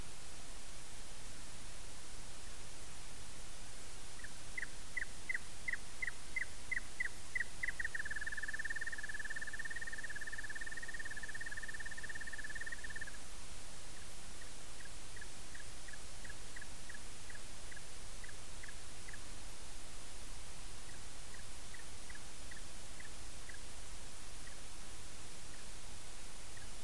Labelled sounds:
Singing Honeyeater (Gavicalis virescens)
- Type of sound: call
- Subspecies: forresti
- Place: Karinga Creek, Ghan, Macdonnell Shire, Northern Territory, Australia
- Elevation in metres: 420
- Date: 2017-07-05 18:19
- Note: ARU recording